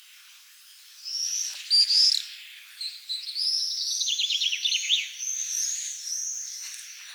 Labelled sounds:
Common Swift (Apus apus)
- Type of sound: flight call
- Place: Hyères, Var, Provence-Alpes-Côte d'Azur, France
- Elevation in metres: 60
- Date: 2017-06-21 07:00
- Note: And perhaps some Pallid